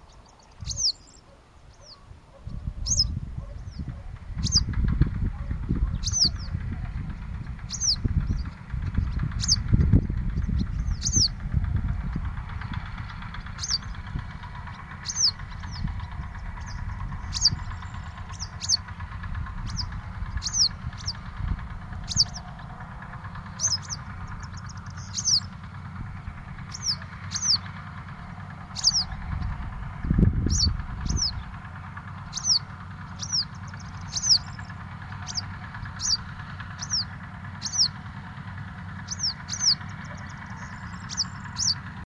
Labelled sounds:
Western Yellow Wagtail (Motacilla flava)
- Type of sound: call